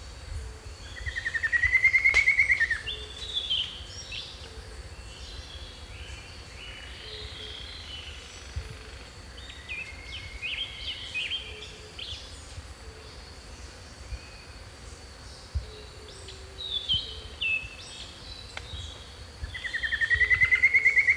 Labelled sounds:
Rusty-breasted Antpitta (Grallaricula ferrugineipectus)
- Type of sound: song